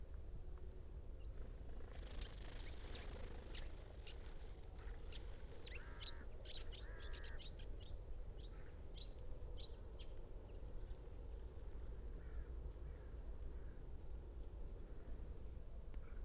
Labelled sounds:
Eurasian Tree Sparrow (Passer montanus)
- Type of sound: call, flight call
- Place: Ryedale District (near West Heslerton), North Yorkshire, England, United Kingdom
- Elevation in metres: 170
- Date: 2017-01-18 08:35